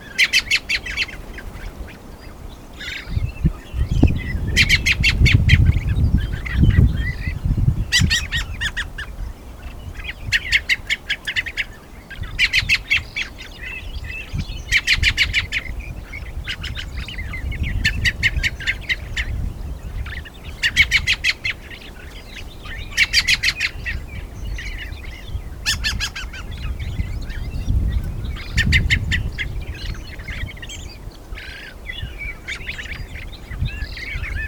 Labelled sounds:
Dusky Thrush (Turdus eunomus)